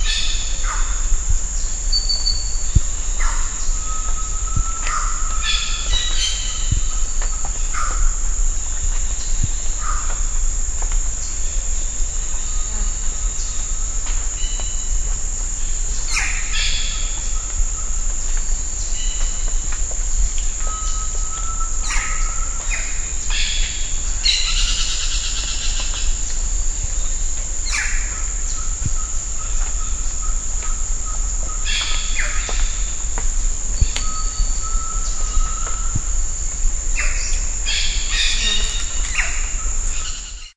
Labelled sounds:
Band-tailed Oropendola (Cacicus latirostris)
- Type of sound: call?